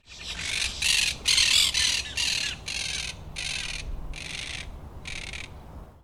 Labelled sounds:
Monk Parakeet (Myiopsitta monachus)
- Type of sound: song
- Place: Markham Park, Broward County, Florida, United States
- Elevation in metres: 1
- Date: 2016-04-26 10:00
- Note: A pair were singing from the top of a palm tree in a campground